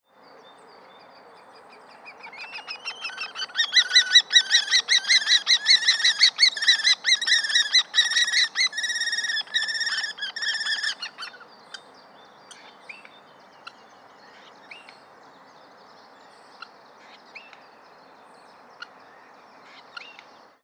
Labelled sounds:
Common Kestrel (Falco tinnunculus)
- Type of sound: call, copulation
- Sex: female, male
- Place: Gateshead, England, United Kingdom
- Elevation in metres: 30
- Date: 2010-04-10 08:00
- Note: copulation, very close